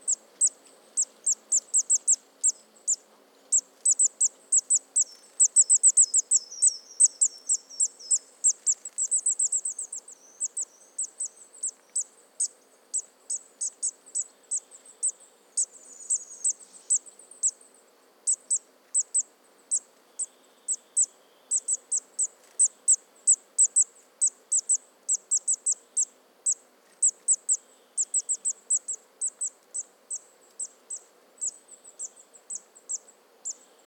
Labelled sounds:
Goldcrest (Regulus regulus)
- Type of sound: call